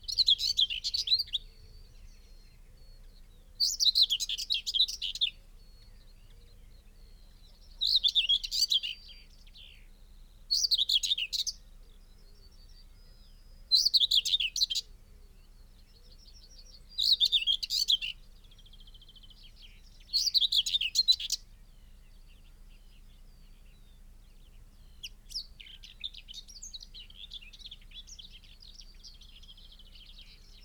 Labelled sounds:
Common Whitethroat (Curruca communis)
- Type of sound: song